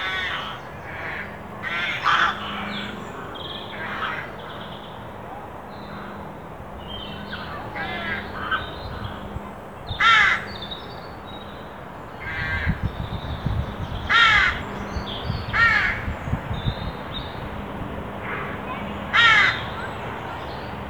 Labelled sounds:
Rook (Corvus frugilegus)